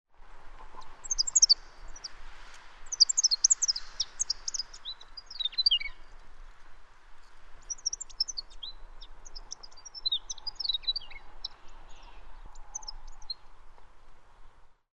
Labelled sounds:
Yellow-rumped Thornbill (Acanthiza chrysorrhoa)
- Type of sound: song
- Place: Avalon Beach, Victoria, Australia
- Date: 2023-10-12 17:00